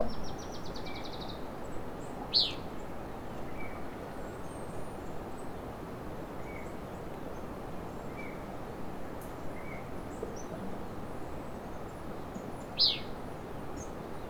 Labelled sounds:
Mountain Elaenia (Elaenia frantzii)
- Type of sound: song
- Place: Reserva San Rafael, Vereda La Aguadita, Fusafasugá, Cundinamarca, Colombia
- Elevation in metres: 2000
- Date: 2015-05-09 11:29
- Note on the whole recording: One bird singing in low shrubs near to secondary forest. Distance: 20 m to mic. ID accurancy: 100%. Habitat: Secondary montane forest. Code: 150509_2387. TASCAM DR 100 MKII with internal mic